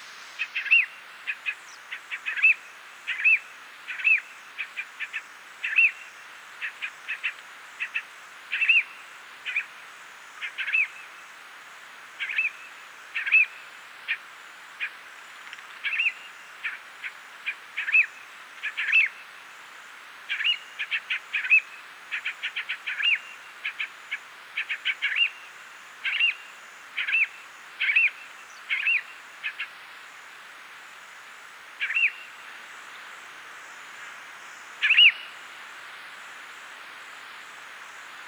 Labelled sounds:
Yellow-rumped Marshbird (Pseudoleistes guirahuro)
- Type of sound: call
- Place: Rio Sucuriú, Três Lagoas, Mato Grosso do Sul, Brazil
- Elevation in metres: 290
- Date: 1994-04-02 15:50